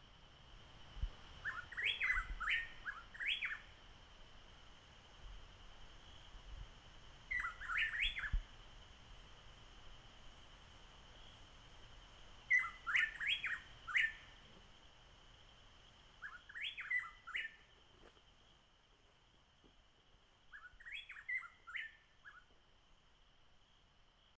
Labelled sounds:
Rosy Thrush-tanager (Rhodinocichla rosea)